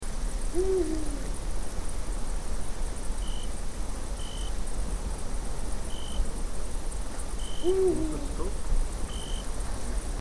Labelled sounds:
Eurasian Eagle-Owl (Bubo bubo)
- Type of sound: song
- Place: Bolata Gorge, near Cape Kaliakra, Bulgaria
- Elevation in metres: 10
- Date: 2013-09-10 19:50
- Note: Bird calling from top of a shrub on the ridge, seen from down below